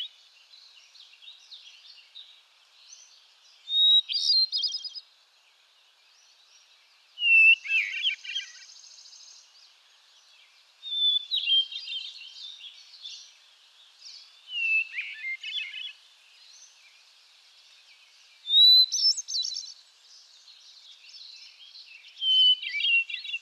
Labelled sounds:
Hermit Thrush (Catharus guttatus)
- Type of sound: song